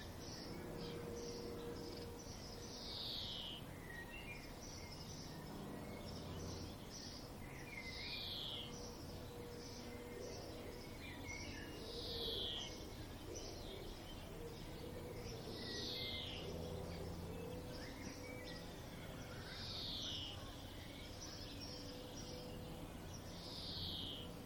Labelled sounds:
European Greenfinch (Chloris chloris)